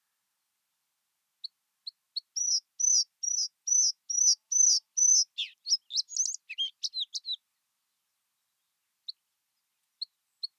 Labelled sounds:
Bluethroat (Luscinia svecica)
- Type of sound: song
- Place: Celles, Hainaut, Région wallonne, Belgium
- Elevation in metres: 20
- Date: 2016-05-02 07:00